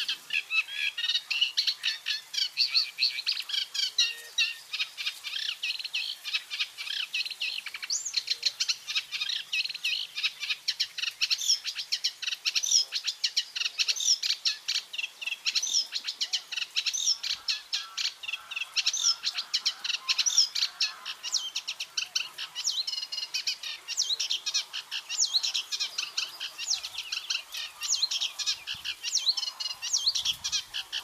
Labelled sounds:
Eurasian Reed Warbler (Acrocephalus scirpaceus)
- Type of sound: song